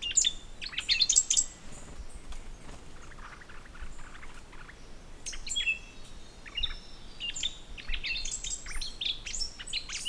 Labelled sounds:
Large-footed Finch (Pezopetes capitalis)